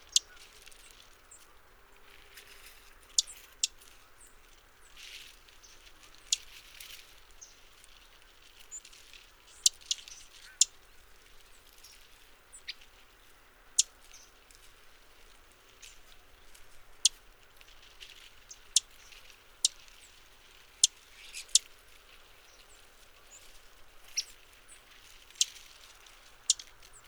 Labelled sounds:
LeConte's Sparrow (Ammospiza leconteii)